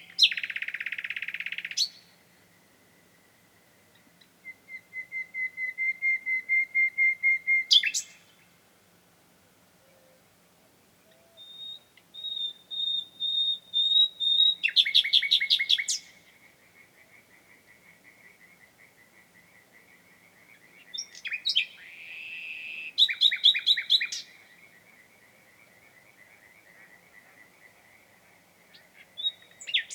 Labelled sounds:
Common Nightingale (Luscinia megarhynchos)
- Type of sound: song